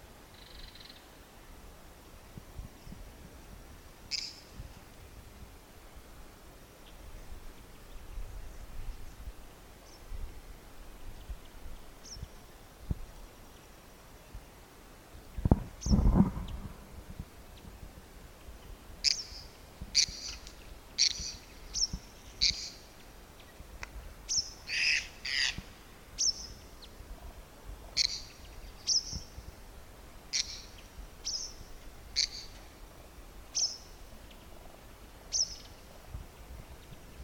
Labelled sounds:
Whiskered Tern (Chlidonias hybrida)
- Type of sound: call